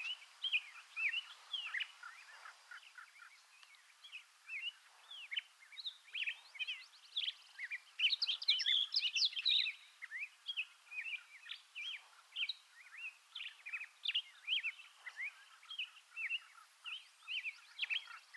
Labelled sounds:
Bell's Sparrow (Artemisiospiza belli)
- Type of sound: song